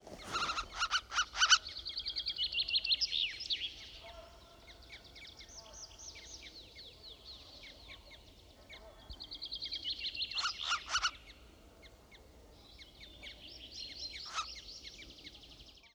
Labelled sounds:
Northern Hawk-Owl (Surnia ulula)
- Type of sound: alarm call
- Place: Vithatten, Skellefteå, Västerbottens län, Sweden
- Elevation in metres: 320
- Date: 2019-05-21 14:00